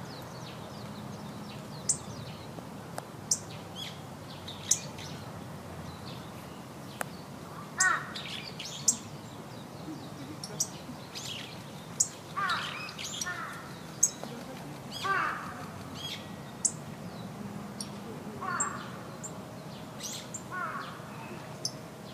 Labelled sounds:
Hawfinch (Coccothraustes coccothraustes)
- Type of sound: call